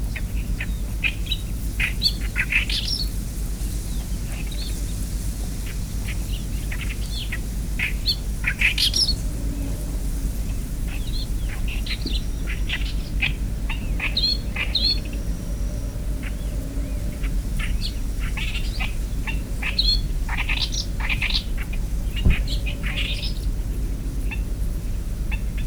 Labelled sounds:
Clamorous Reed Warbler (Acrocephalus stentoreus)
- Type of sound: song